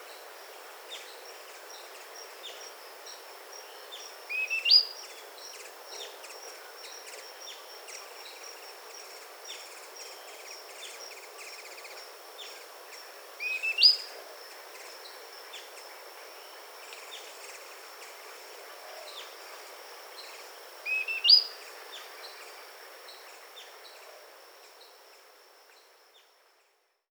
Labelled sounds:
Peruvian Tyrannulet (Zimmerius viridiflavus)
- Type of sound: song